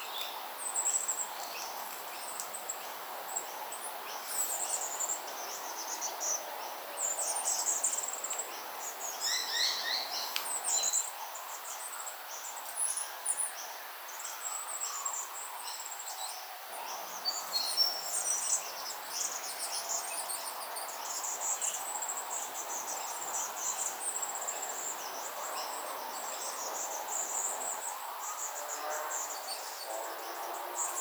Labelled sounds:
Variegated Fairywren (Malurus lamberti)